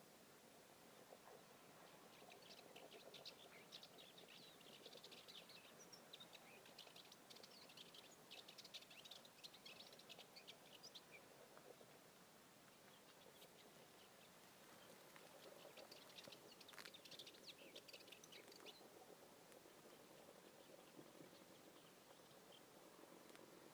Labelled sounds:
Cyprus Warbler (Curruca melanothorax)
- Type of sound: song